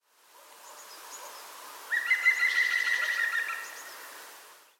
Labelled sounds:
European Green Woodpecker (Picus viridis)
- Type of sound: call
- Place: Moirans, France
- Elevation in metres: 185
- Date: 2003-03-17